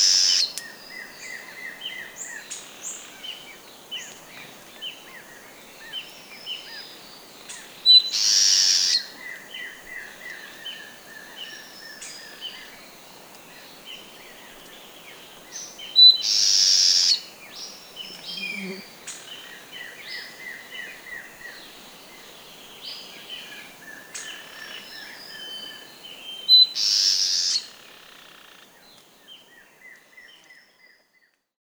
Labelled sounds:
Ochre-rumped Antbird (Drymophila ochropyga)
- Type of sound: canto